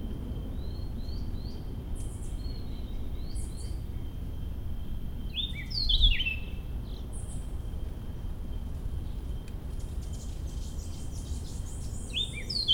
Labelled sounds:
Rufous-breasted Wren (Pheugopedius rutilus)